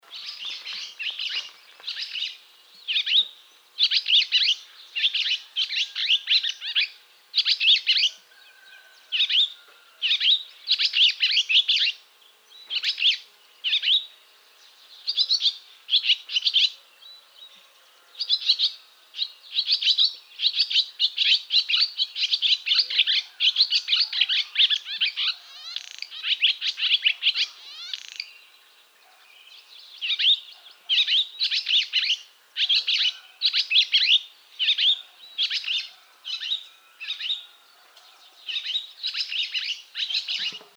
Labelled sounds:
Barn Swallow (Hirundo rustica)
- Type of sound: song
- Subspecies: erythrogaster
- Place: Divisadero, Barranca del Cobre, Chihuahua, Mexico
- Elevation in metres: 2200
- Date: 2013-08-12 05:12